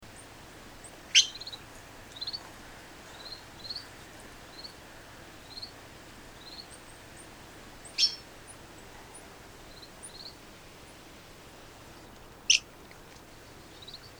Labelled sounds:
White-chinned Thistletail (Asthenes fuliginosa)
- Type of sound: call, song
- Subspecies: peruviana
- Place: Abra Barro Negro, Amazonas, Peru
- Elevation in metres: 3600
- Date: 2012-10-29 08:45